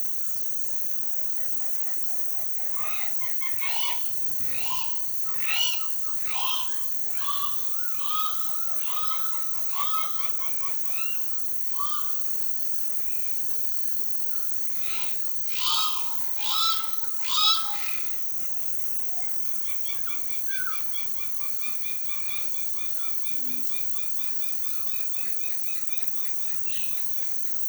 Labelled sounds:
Channel-billed Cuckoo (Scythrops novaehollandiae)
- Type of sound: duet, flight call
- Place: Lumi, Aitape-Lumi District, Sandaun Province, Papua New Guinea
- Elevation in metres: 500
- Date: 2023-05-11 07:45
- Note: Four birds seen in flight, potentially adults with their young ones